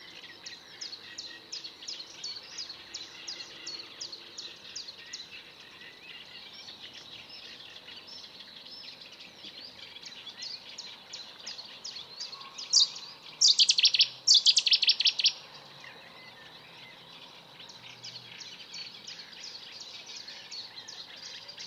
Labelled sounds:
Cetti's Warbler (Cettia cetti)
- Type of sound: song